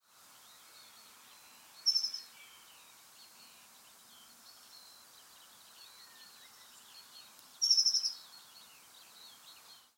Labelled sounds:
Dunnock (Prunella modularis)
- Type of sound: call
- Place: Frankfurt am Main, Darmstadt, Hessen, Germany
- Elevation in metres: 190
- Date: 2019-03-22 07:30